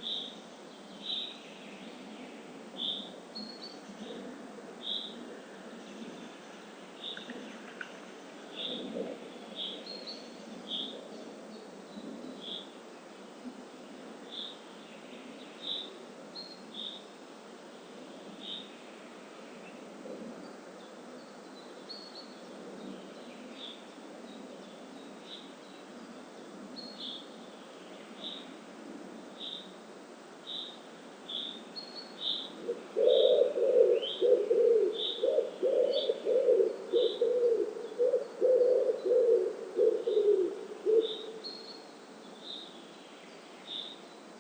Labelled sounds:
Common Wood Pigeon (Columba palumbus)
- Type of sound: song